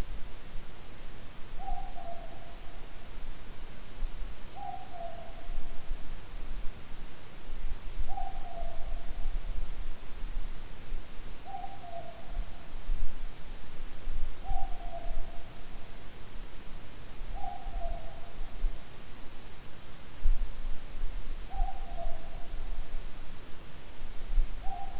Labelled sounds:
Australian Boobook (Ninox boobook)
- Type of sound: song